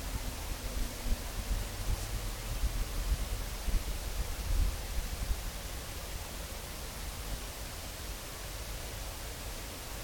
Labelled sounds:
Common Quail (Coturnix coturnix)